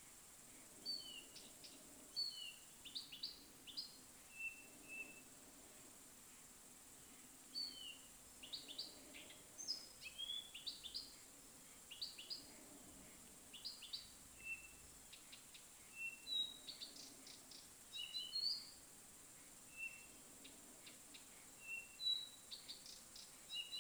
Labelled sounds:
Blyth's Reed Warbler (Acrocephalus dumetorum)
- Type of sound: song